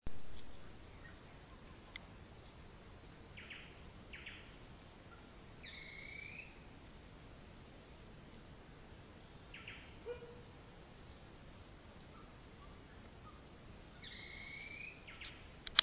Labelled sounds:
Johannes's Tody-Tyrant (Hemitriccus iohannis)
- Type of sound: song
- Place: Mâncio Lima, Acre - Arie Japiim Pentecoste, Brazil
- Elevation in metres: 180
- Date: 2013-06-29 08:00